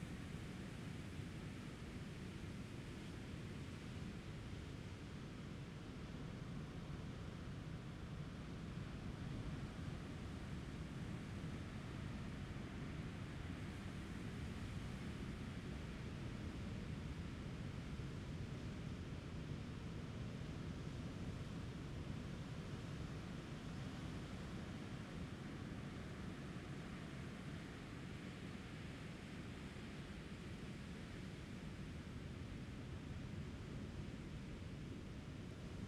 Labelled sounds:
Grey Petrel (Procellaria cinerea)
- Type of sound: song